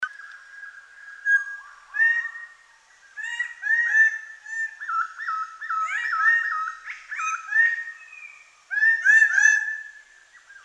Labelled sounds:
Raggiana Bird-of-paradise (Paradisaea raggiana)
- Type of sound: call
- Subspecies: raggiana
- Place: Varirata National Park, Central Province, Papua New Guinea
- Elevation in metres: 850
- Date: 2007-06-20 16:53
- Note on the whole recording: Somewhat filtered for low noise (humans talking). Multiple birds in vicinity